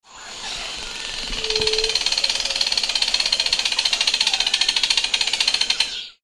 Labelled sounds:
Squirrel Cuckoo (Piaya cayana)
- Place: Santa Rosa National Park ~300, Costa Rica
- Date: 2006-05-01